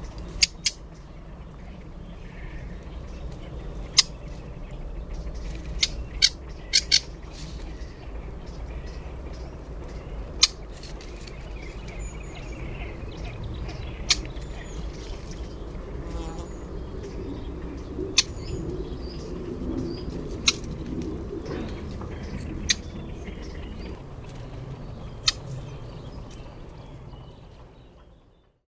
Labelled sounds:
Sedge Warbler (Acrocephalus schoenobaenus)
- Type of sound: call